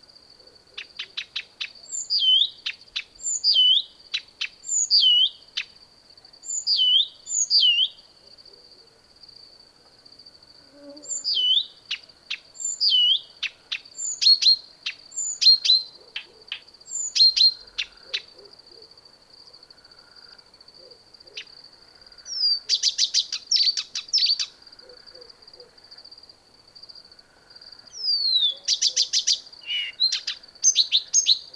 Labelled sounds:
Blyth's Reed Warbler (Acrocephalus dumetorum)
- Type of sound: song